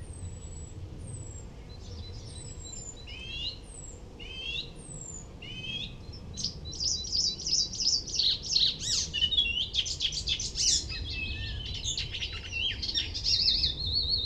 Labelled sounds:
Icterine Warbler (Hippolais icterina)
- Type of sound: song